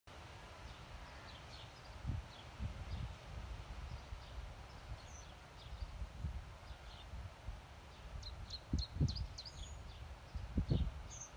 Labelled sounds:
Iberian Chiffchaff (Phylloscopus ibericus)
- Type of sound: song
- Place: An Leithrinn Mhòr, Cataibh, Na Gaidhealtachd, Scotland, United Kingdom
- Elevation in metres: 10
- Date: 2019-05-17 08:00
- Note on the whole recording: Singing male, recorded as a rare vagrant